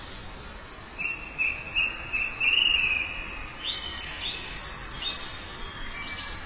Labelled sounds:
Song Thrush (Turdus philomelos)
- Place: Cadzand, Sluis, Zeeland, Netherlands
- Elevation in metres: 0
- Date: 2014-03-02 06:00
- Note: Habitat: large deciduous still leafless trees in rural area in s-w corner of Zeeuws-Vlaanderen, The Netherlands. Canal nearby. Part of dawn chorus. Thanks to Hannu Varkki for help with ID!